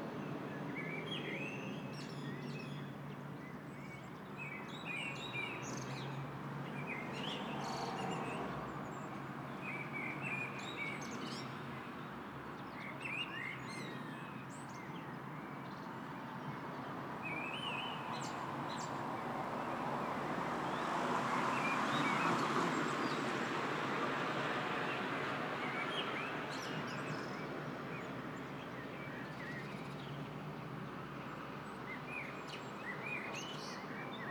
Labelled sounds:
Common Blackbird (Turdus merula)
- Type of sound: song